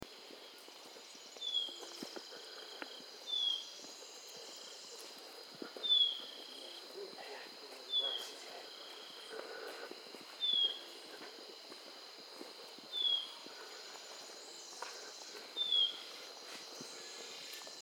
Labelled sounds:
Blue-naped Chlorophonia (Chlorophonia cyanea)
- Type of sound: call
- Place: Within hour walk, down Plataforma, San Martin, Peru
- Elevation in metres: 1500
- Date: 2013-09-22 06:58
- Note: ID by Dusan Brinkhuizen